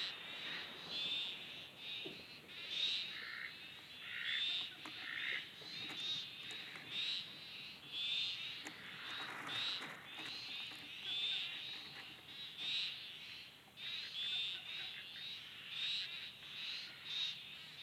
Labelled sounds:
Pacific Black Duck (Anas superciliosa)